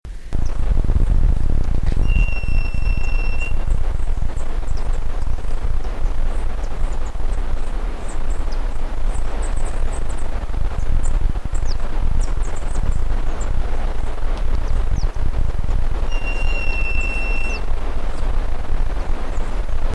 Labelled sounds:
White-eared Solitaire (Entomodestes leucotis)
- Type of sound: song
- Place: ACP Abra Patricia-Alto Nieva, San Martín, Peru
- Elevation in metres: 2000
- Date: 2005-02-14 12:40
- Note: After short playback